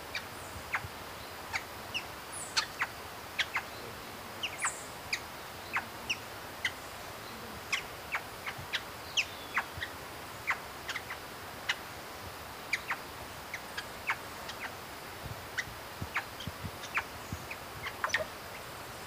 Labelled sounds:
Red-bellied Grackle (Hypopyrrhus pyrohypogaster)
- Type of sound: contact call of a group of 6 ind